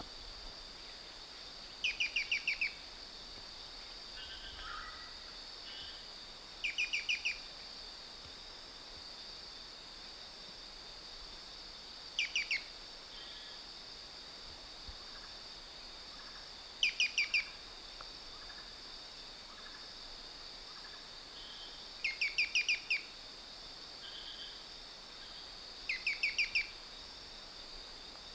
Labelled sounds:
White-winged Becard (Pachyramphus polychopterus)
- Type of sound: song
- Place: Franz Tamayo, La Paz Department, Bolivia
- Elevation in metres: 750
- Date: 2021-12-02 17:57